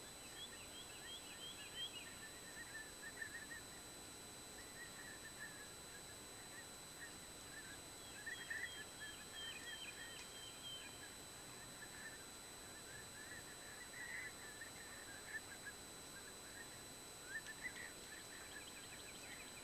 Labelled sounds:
Eurasian Curlew (Numenius arquata)